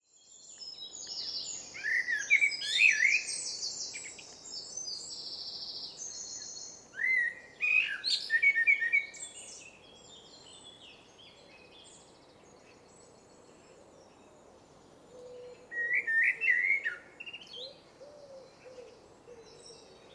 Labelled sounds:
Common Blackbird (Turdus merula)
- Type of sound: song
- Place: Basildon District (near Billericay), Essex, England, United Kingdom
- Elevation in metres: 60
- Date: 2017-07-02 05:30
- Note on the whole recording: The bird was singing in an area of small trees and scrub. The recording has been edited to remove unwanted sounds. Levels, etc have not been modified in any way